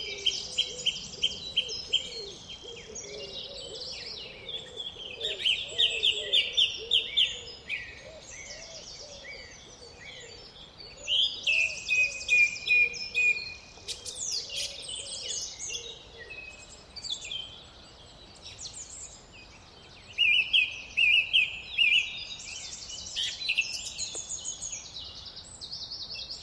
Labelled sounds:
Song Thrush (Turdus philomelos)
- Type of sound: song